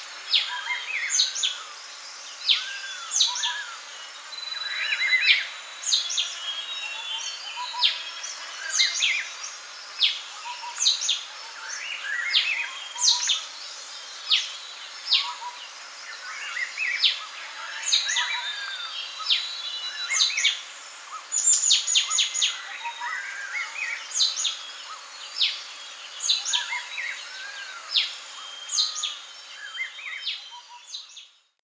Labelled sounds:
Mountain Bulbul (Ixos mcclellandii)
- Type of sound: call